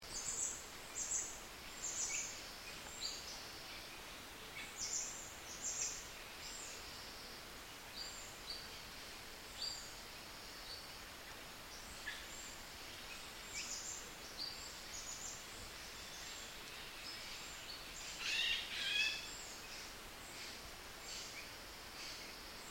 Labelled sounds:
Streak-breasted Bulbul (Hypsipetes siquijorensis)
- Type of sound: call
- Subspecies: siquijorensis
- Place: Siquijor; Bandila, Philippines
- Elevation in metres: 500
- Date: 2010-05-10
- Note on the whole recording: Previously published on AVoCet as AV10796. Certainty: 100%. ID determined by: not specifically indicated; recordist normally sees birds recorded and indicates if any question. GPS: recordist's estimate